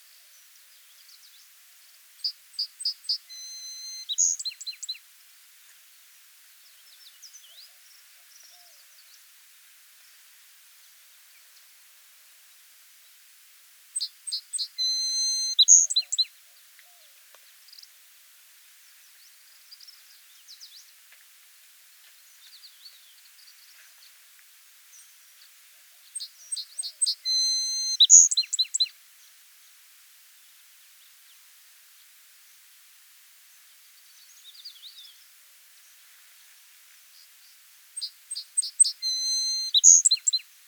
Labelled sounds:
Song Sparrow (Melospiza melodia)
- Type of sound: song
- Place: Topolobampo, Ahome, Sinaloa, Mexico
- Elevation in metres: 40
- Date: 2020-06-17 07:00